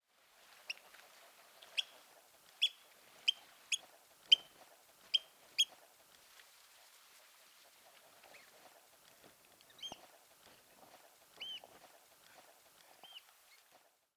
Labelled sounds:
Eurasian Oystercatcher (Haematopus ostralegus)
- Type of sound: call, flight call
- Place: Minkewaal Natuurmonumenten (near Oosterend), Texel, North Holland, Netherlands
- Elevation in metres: 0
- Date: 2022-08-15 13:00